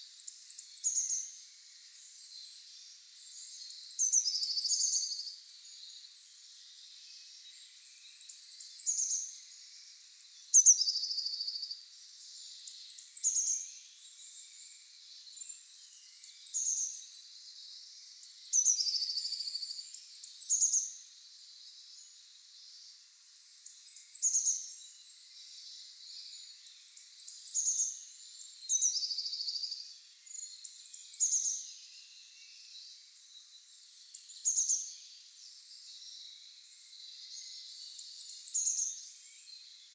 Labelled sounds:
Eurasian Blue Tit (Cyanistes caeruleus)
- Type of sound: call